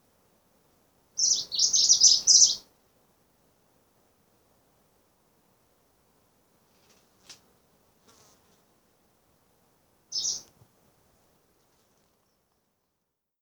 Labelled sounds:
Green Warbler (Phylloscopus nitidus)
- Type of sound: song